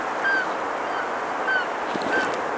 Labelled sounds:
Short-toed Snake Eagle (Circaetus gallicus)
- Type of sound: song
- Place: Abries, Hautes-Alpes, Provence-Alpes-Côte d'Azur, France
- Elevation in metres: 1900
- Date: 2020-09-06 11:00